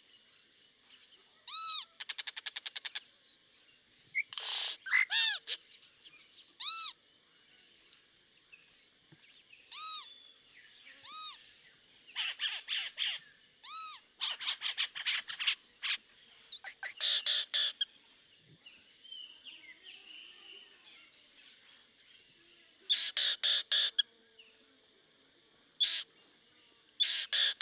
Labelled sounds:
Yellow-rumped Cacique (Cacicus cela)